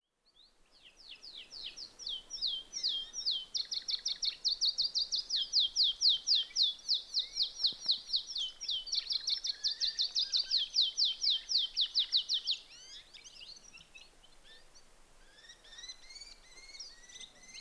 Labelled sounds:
Atlantic Canary (Serinus canaria)
- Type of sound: song
- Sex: male
- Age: adult
- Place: Jedey, Santa Cruz de Tenerife, Canarias, Spain
- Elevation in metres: 650
- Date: 2022-04-21 19:00
- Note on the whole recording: Bird perched on a tree. Near there are more canaries singing. Background: Falco tinunculus, Streptopelia decaocto